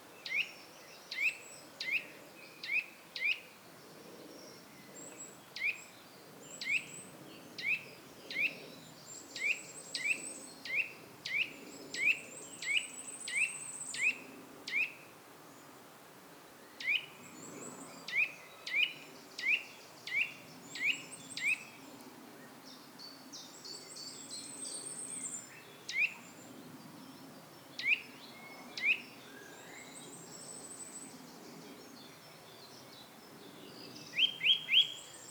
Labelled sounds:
Eurasian Nuthatch (Sitta europaea)
- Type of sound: song